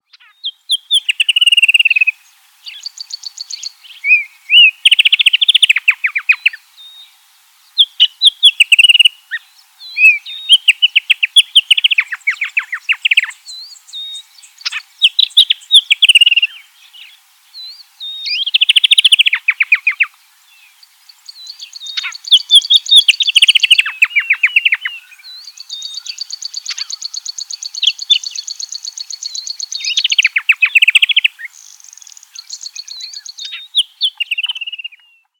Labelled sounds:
Chestnut-vented Warbler (Curruca subcoerulea)
- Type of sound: song
- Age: adult
- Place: City of Matlosana (near Klerksdorp), Southern DC, North West, South Africa
- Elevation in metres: 1400
- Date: 2021-02-17 06:30
- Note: Bird alling from small bush early morning with some mimicking